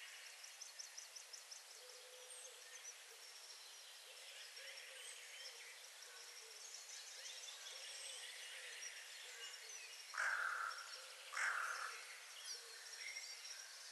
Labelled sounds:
Greater Spotted Eagle (Clanga clanga)
- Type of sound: call